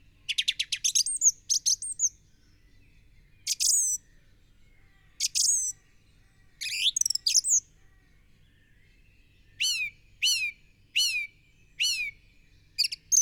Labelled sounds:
Song Thrush (Turdus philomelos)
- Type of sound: song